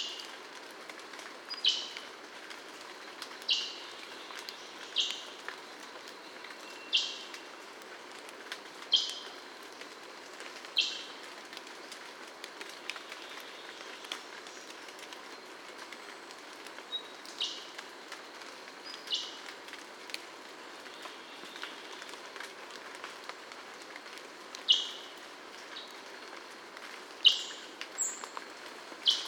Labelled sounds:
Lesser Melampitta (Melampitta lugubris)
- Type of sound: song